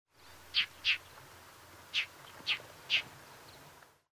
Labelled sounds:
Apolinar's Wren (Cistothorus apolinari)
- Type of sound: call
- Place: PNN Sumapáz, laguna de Chisacá, Colombia
- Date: 2021-11-26 09:00